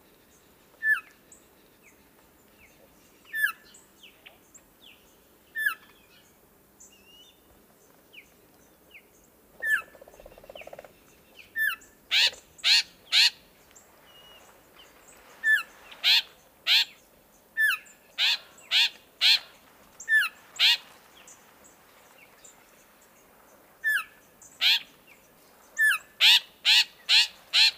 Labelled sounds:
Audubon's Oriole (Icterus graduacauda)
- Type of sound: call